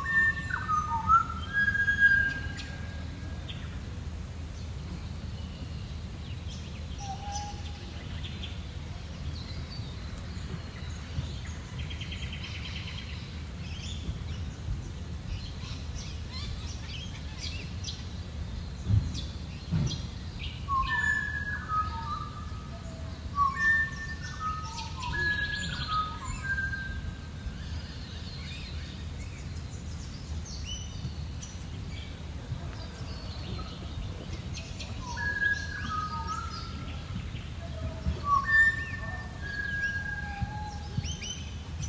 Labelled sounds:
Pied Butcherbird (Cracticus nigrogularis)
- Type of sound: song